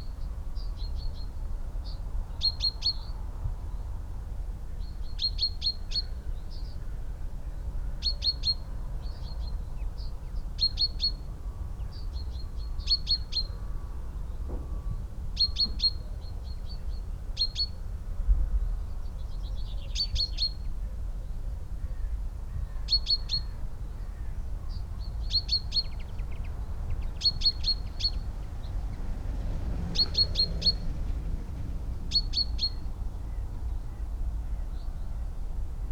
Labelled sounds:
Common Chaffinch (Fringilla coelebs)